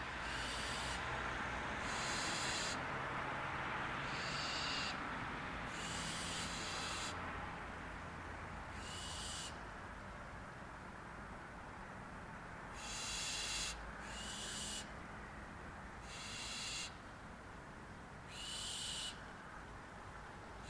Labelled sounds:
Western Barn Owl (Tyto alba)